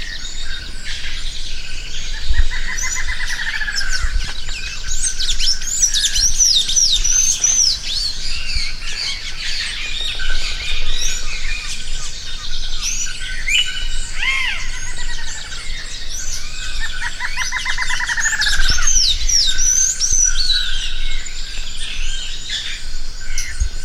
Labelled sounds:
Chestnut-backed Antshrike (Thamnophilus palliatus)
- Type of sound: song